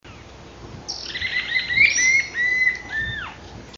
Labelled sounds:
Narrow-billed Woodcreeper (Lepidocolaptes angustirostris)
- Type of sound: song
- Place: Lagoa Grande, Pernambuco State, Brazil
- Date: 2004-07-13